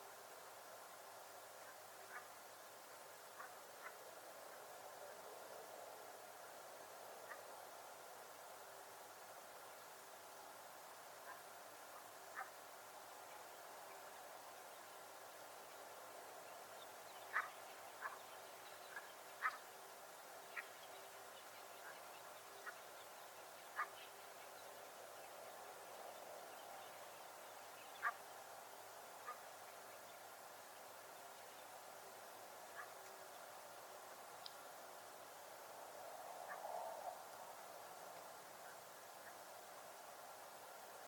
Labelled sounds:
Brant Goose (Branta bernicla)
- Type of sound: nocturnal flight call
- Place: Joué-l'Abbé, Sarthe, Pays de la Loire, France
- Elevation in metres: 70
- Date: 2021-03-12 05:00